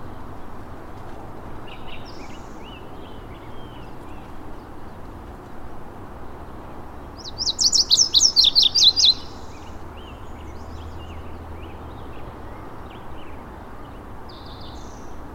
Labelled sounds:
Indigo Bunting (Passerina cyanea)
- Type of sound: song